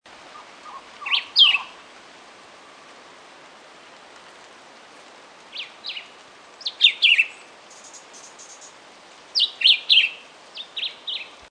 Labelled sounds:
Black-whiskered Vireo (Vireo altiloquus)
- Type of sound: song
- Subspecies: barbatulus
- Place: Cuevas de los Portales, Pinar del Rio, Cuba
- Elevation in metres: 130
- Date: 2011-03-29 10:00